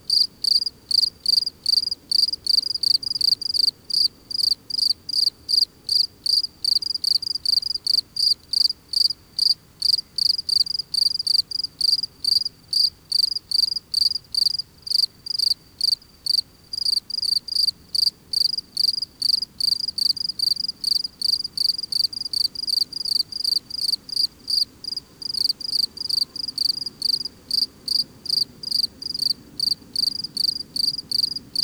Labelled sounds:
Field Cricket (Gryllus campestris)
- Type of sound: calling song
- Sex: male
- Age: adult
- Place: De Stulp, Netherlands
- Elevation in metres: 10
- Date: 1993-05-25
- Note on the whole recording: wind, 90gr., 17,5°C